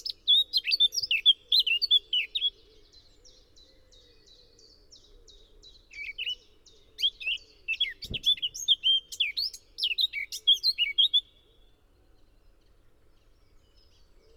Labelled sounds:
Eurasian Blackcap (Sylvia atricapilla)
- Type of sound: song